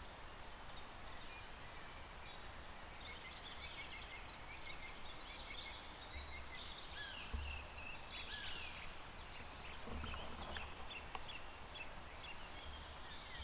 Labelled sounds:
Northern Goshawk (Accipiter gentilis)